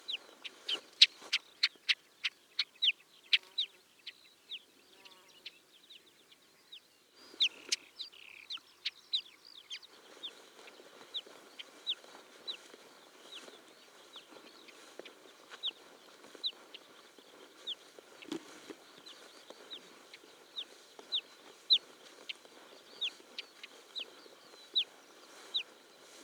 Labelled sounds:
Isabelline Wheatear (Oenanthe isabellina)
- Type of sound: flight call
- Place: Selenga river delta, Buryatiya Republits, Russian Federation
- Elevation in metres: 460
- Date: 2019-06-23 05:00